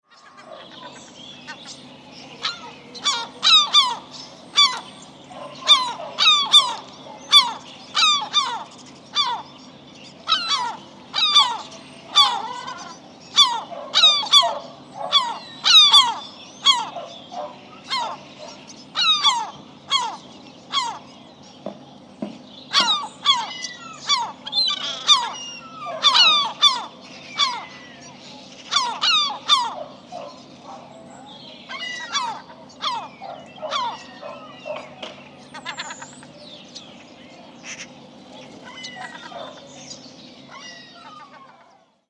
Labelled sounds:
Yellow-legged Gull (Larus michahellis)
- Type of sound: alarm call, short alarm calls
- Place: Parque da música, Lagoa do auditorio, Santiago, Galicia, Spain
- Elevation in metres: 240
- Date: 2022-02-27 12:00